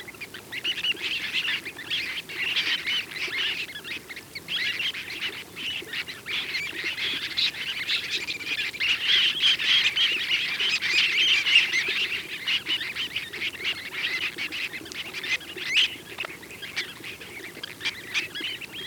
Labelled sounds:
Dunlin (Calidris alpina)
- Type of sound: call